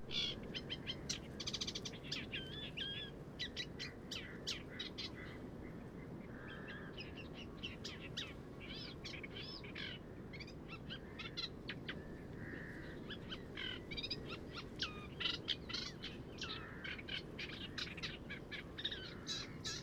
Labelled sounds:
Eurasian Reed Warbler (Acrocephalus scirpaceus)
- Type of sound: song
- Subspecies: avicenniae
- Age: adult
- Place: Jazan, Jazan Principality, Jazan Province, Saudi Arabia
- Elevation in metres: 0
- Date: 2024-02-26 09:00